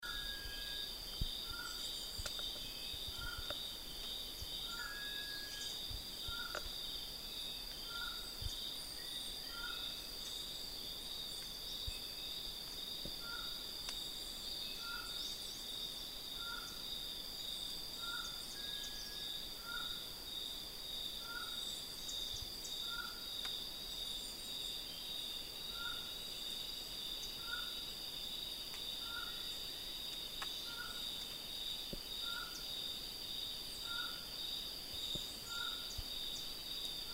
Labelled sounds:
Black Solitaire (Entomodestes coracinus)
- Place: NP Tatama, Pueblo Rico. Risaralda department., Colombia
- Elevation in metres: 1830
- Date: 2010-04-19 7:20